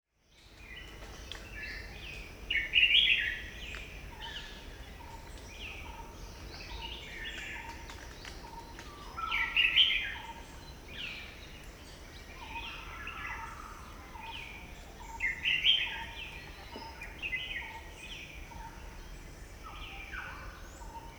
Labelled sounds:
Red-whiskered Bulbul (Pycnonotus jocosus)
- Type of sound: song
- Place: Bardia National Park, Bheri, Mid-Western Region, Nepal
- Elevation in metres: 180
- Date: 2023-02-25 08:00